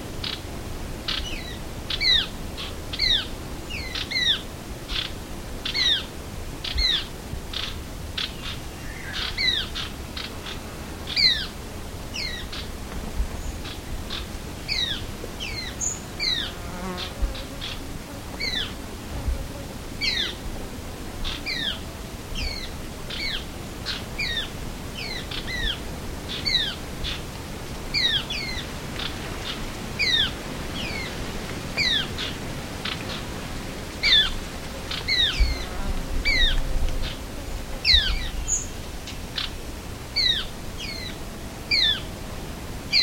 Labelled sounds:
Stripe-breasted Spinetail (Synallaxis cinnamomea)
- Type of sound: song